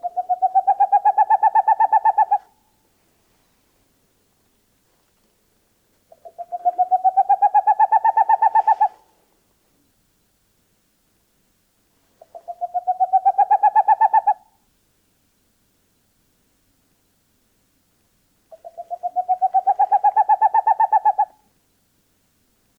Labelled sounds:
Boreal Owl (Aegolius funereus)
- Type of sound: song